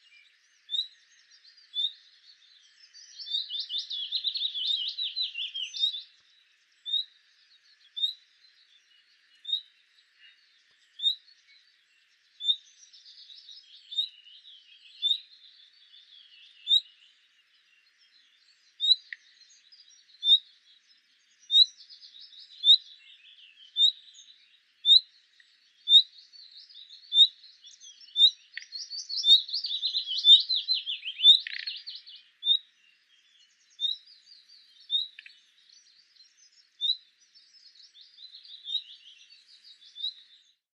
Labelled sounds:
Common Nightingale (Luscinia megarhynchos)